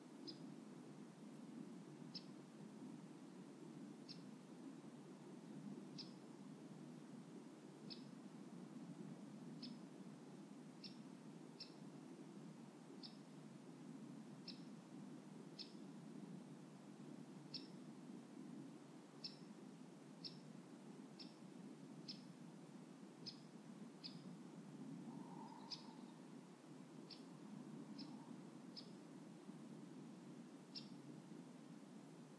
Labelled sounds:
Great Spotted Woodpecker (Dendrocopos major)
- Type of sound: alarm call
- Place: Bobingen / Schwettinger -in Bayern, Germany
- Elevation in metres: 516
- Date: 2020-11-01